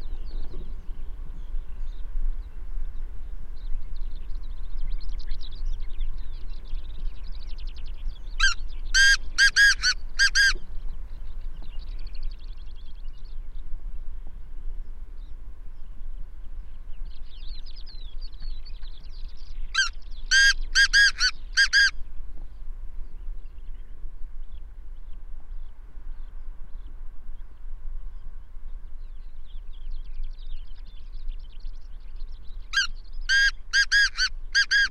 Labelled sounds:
Black Francolin (Francolinus francolinus)
- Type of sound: call